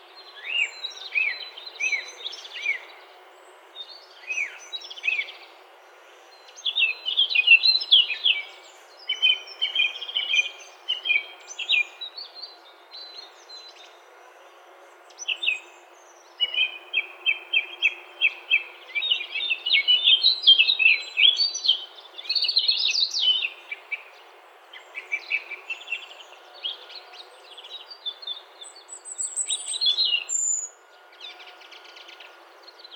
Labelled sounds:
Song Thrush (Turdus philomelos)
- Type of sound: song